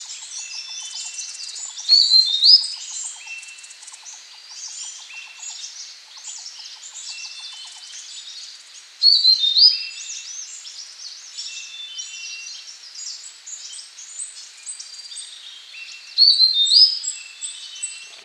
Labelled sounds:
Grey-headed Canary-flycatcher (Culicicapa ceylonensis)
- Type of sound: song
- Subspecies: calochrysea
- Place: 圣堂山风景区(SenTongSan Senic Area), Laibin, Guangxi, China
- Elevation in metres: 1700
- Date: 2022-07-28 06:22
- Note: Zoom F1 +sgh6 recorded. Song in a large mixed-bird-flock